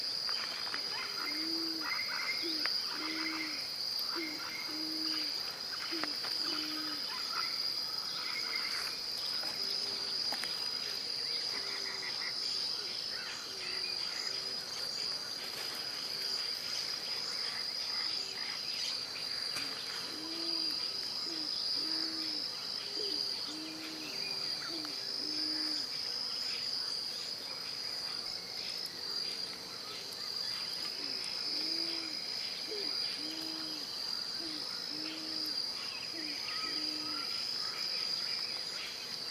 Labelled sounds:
Scaled Pigeon (Patagioenas speciosa)
- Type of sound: song
- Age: adult
- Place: Condomínio Mansões do Araguaia - Nova Crixás, Goiás, Brazil
- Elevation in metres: 240
- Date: 2023-10-14 6:00
- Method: in the hand